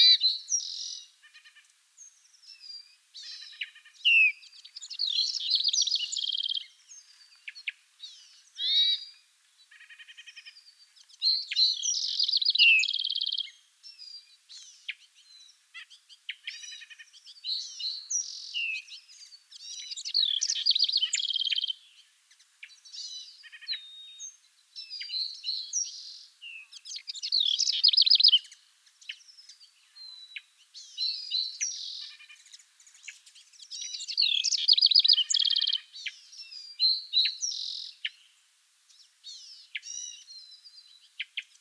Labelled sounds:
Hermit Thrush (Catharus guttatus)